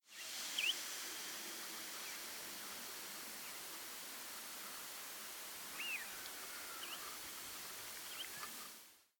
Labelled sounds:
Spotted Redshank (Tringa erythropus)
- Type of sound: call
- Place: Sylt, Schleswig-Holstein, Germany
- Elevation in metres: 0
- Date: 2016-10-23 12:30